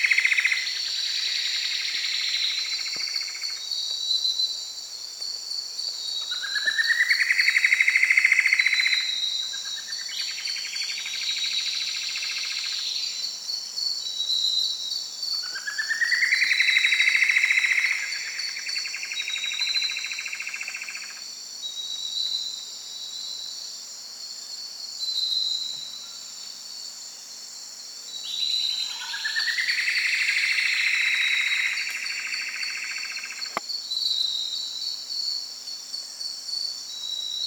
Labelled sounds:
Plumbeous Antbird (Myrmelastes hyperythrus)
- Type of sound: call